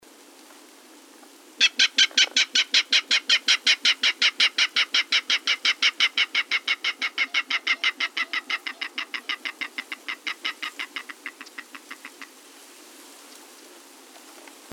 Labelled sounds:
Clapper Rail (Rallus crepitans)
- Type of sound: aggressive 'chuff' series
- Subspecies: saturatus
- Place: E of Sabine River Bridge, Cameron Par., LA, United States
- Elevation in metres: 1
- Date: 2011-05-05 17:30
- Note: Chuffing series in response to playback by bird at close quarters beside road in saltmarsh